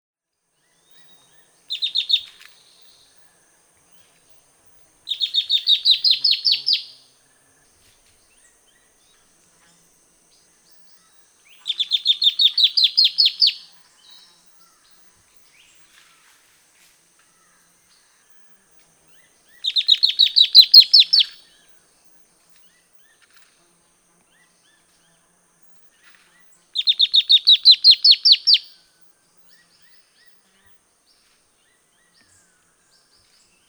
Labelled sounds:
Black-throated Antbird (Myrmophylax atrothorax)
- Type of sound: song
- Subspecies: melanura
- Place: Cristalino Jungle Lodge, MT, Brazil
- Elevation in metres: 200
- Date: 2011-08-05 16:30